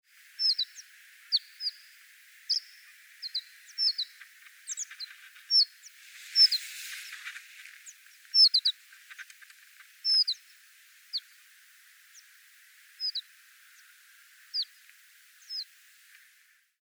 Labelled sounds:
Horned Lark (Eremophila alpestris)
- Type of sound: call
- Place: Revelstoke, Columbia-Shuswap, British Columbia, Canada
- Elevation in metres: 440
- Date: 2017-09-18 10:00
- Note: All my recordings of this species at this date/location are the same bird